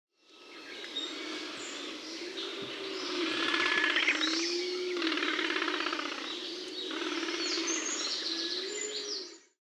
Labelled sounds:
Japanese Wood Pigeon (Columba janthina)
- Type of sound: flight call
- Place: Tairo-Ike, Miyakejima, Japan
- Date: 2015-05-22 6:00